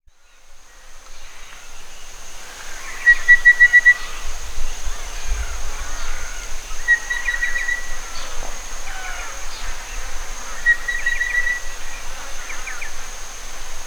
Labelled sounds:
Red-browed Pardalote (Pardalotus rubricatus)
- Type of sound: song
- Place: Georgetown, Etheridge Shire, Queensland, Australia
- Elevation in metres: 260
- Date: 2013-04-27 16:00